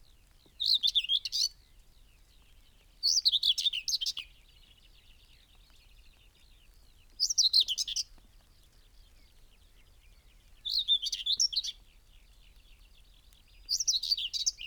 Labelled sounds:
Common Whitethroat (Curruca communis)
- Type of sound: song